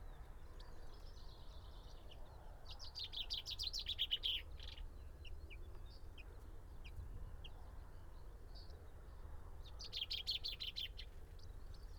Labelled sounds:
Common Chaffinch (Fringilla coelebs)
- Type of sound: song
- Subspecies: coelebs
- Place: Ryedale District, (near Helperthorpe), North Yorkshire, England, United Kingdom
- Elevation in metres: 90
- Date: 2019-02-16 07:37